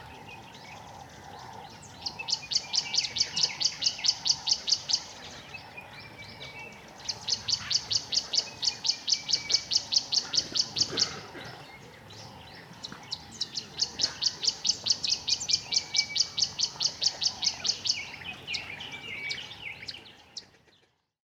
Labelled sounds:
Tawny-flanked Prinia (Prinia subflava)
- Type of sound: song